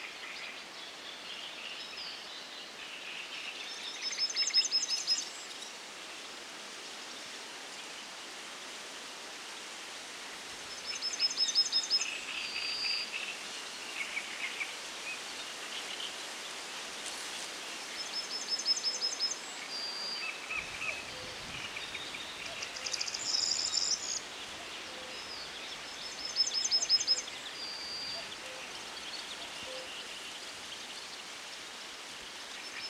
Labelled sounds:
Yellowhammer (Emberiza citrinella)
- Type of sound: song